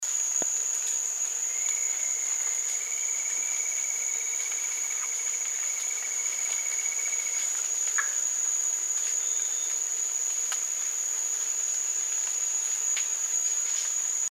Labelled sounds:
Zimmer's Tody-Tyrant (Hemitriccus minimus)
- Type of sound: song
- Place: Allpahuayo-Mishana Reserve, Loreto, Peru
- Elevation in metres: 130
- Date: 2013-12-31 07:30
- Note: Agitated response to playback from an unseen bird that had flown over us several times, often giving this long trilled phrase as its first vocalization from its new perch. 2-4m up in low chamizal woodland